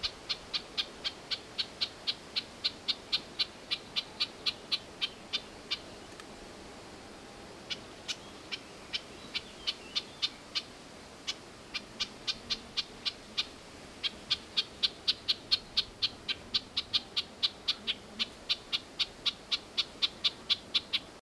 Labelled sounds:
Garden Warbler (Sylvia borin)
- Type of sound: alarm call